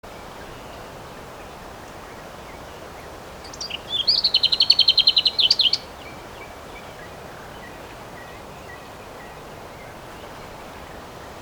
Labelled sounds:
Lesser Whitethroat (Curruca curruca)
- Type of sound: song
- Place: Mariinsko-Posadskiy rayon, Chuvashia, Russian Federation
- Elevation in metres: 50
- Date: 2017-05-24 06:30